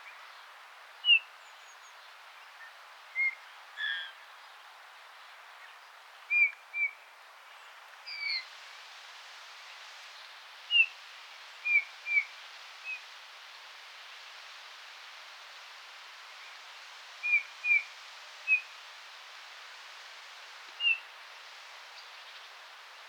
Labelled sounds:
Eurasian Bullfinch (Pyrrhula pyrrhula)